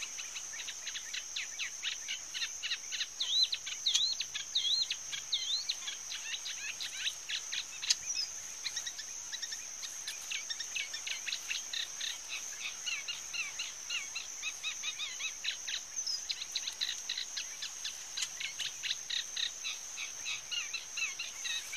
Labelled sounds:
Eurasian Reed Warbler (Acrocephalus scirpaceus)